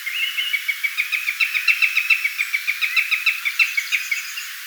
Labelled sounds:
Eurasian Sparrowhawk (Accipiter nisus)
- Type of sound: alarm call, call
- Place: Berlin, Berlin, Germany
- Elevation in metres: 40
- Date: 2017-03-22 08:00